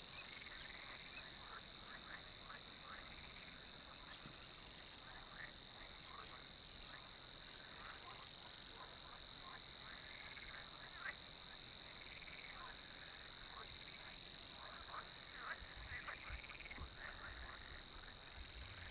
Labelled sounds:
Baillon's Crake (Zapornia pusilla)
- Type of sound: song